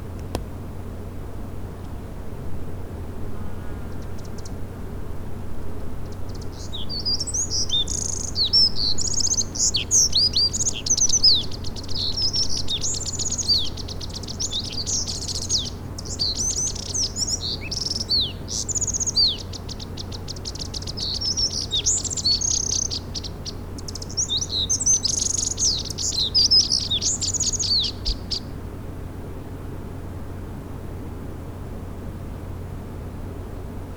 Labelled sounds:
Grass Wren (Cistothorus platensis)
- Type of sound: song
- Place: Muñamachay, La Paz, BO, Bolivia
- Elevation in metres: 3450
- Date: 2006-02-10 11:05
- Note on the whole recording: Habitat: Bunch grass slopes. Weather: Cold, overcast. Perch height: 1m. Distance to observer: 15 to 40m. Id-ed by: Sight. Sex of main vocalizer: MF. Number vocalizing: 2